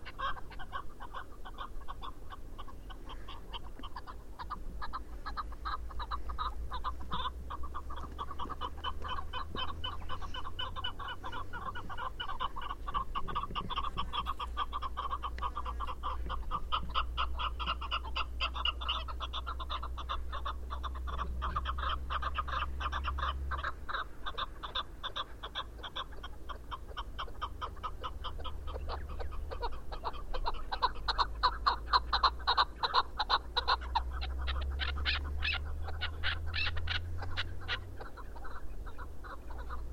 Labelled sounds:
Chukar Partridge (Alectoris chukar)